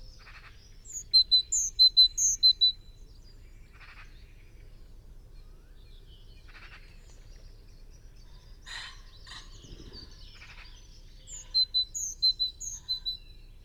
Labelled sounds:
Great Tit (Parus major)
- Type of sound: song